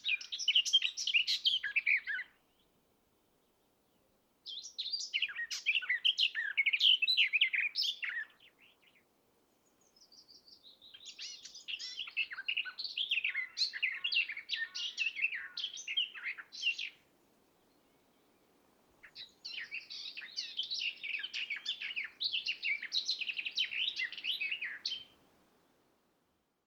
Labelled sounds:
Garden Warbler (Sylvia borin)
- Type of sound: song